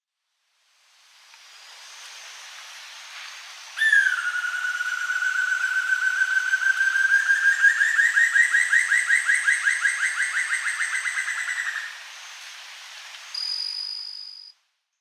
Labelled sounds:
Banded Broadbill (Eurylaimus javanicus)
- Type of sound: song
- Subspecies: javanicus
- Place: Gunung Halimun NP, West Java, Indonesia
- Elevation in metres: 1300
- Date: 2015-02-11 09:00